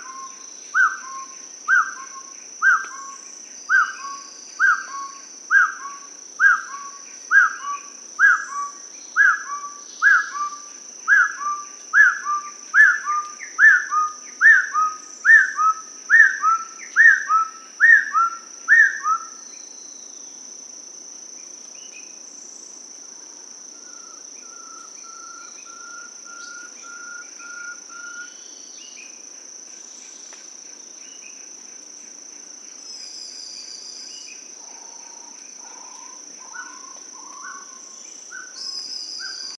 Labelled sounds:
White-cheeked Partridge (Arborophila atrogularis)